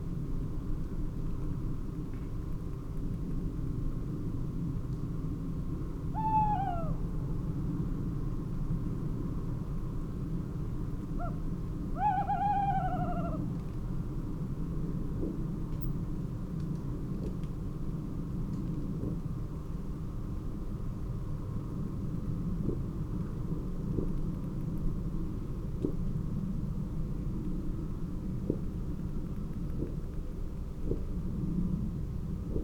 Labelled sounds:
Tawny Owl (Strix aluco)
- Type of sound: call